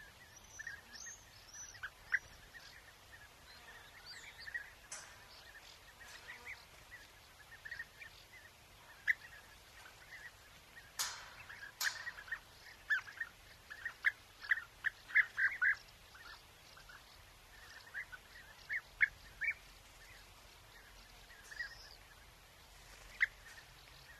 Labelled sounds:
European Bee-eater (Merops apiaster)